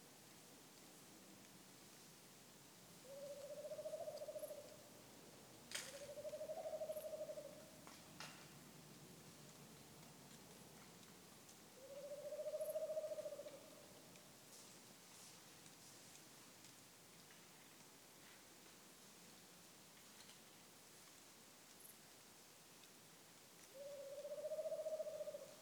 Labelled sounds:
Tawny Owl (Strix aluco)
- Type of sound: song